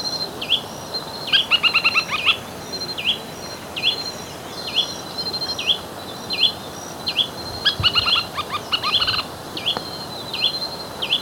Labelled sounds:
Dark-breasted Spinetail (Synallaxis albigularis)
- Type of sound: song